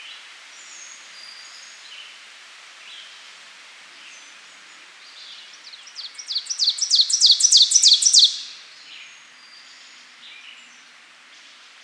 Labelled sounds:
Ovenbird (Seiurus aurocapilla)
- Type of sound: song